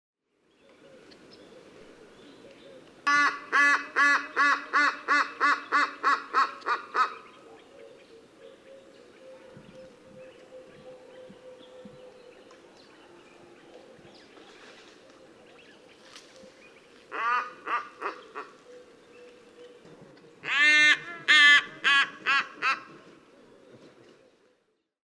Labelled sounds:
Silvery-cheeked Hornbill (Bycanistes brevis)
- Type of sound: call
- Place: Bishangari area, Lake Langano, Ethiopia
- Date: 2015-12-08 12:00